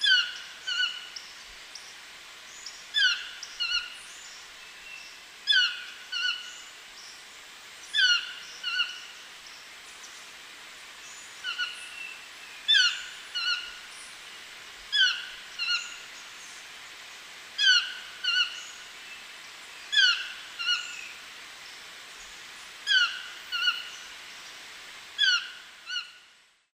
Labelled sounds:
Yellow-throated Toucan (Ramphastos ambiguus)
- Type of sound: call